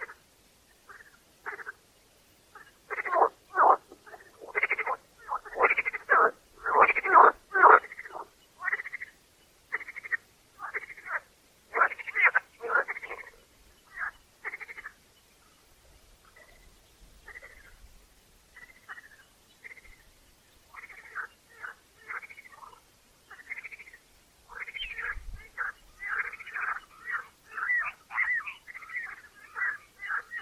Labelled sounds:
Little Ringed Plover (Charadrius dubius)